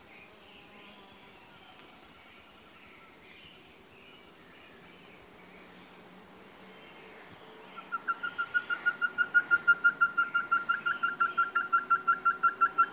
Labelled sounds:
Pacific Pygmy Owl (Glaucidium peruanum)
- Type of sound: song